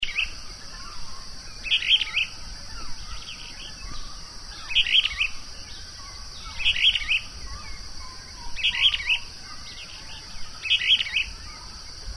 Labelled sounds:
Large Elaenia (Elaenia spectabilis)
- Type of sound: Song
- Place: Alrededores Lago Limon (Itiyuro), Salvador Mazza, Salta, Argentina
- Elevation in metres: 700
- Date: 2011-01-14 6:31